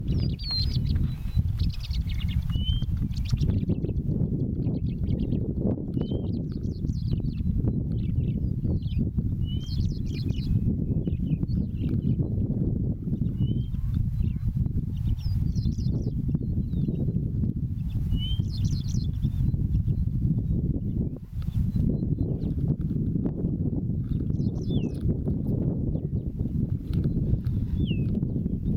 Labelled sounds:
Melodious Lark (Mirafra cheniana)
- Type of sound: call
- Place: Grassland near Bultfontein rd, Bloemfontein, Free State, South Africa
- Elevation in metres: 1300
- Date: 2018-11-10 07:30